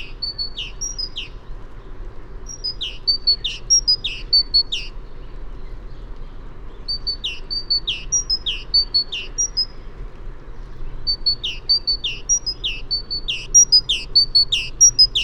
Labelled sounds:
Great Tit (Parus major)
- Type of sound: song